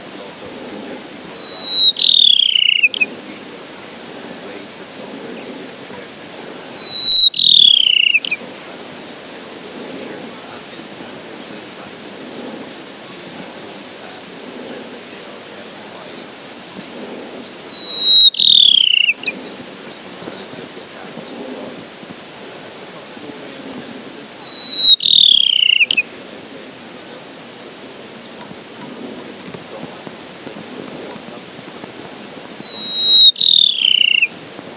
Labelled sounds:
African Rock Pipit (Anthus crenatus)
- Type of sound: song
- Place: Neus se Berg, Klenbegin area, Groblershoop, Northern Cape, South Africa
- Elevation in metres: 1200
- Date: 2018-01-21 09:30